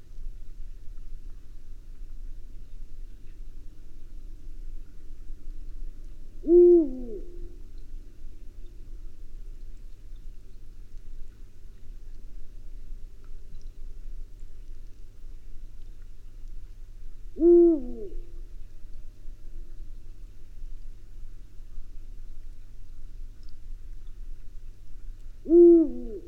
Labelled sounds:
Eurasian Eagle-Owl (Bubo bubo)
- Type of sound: song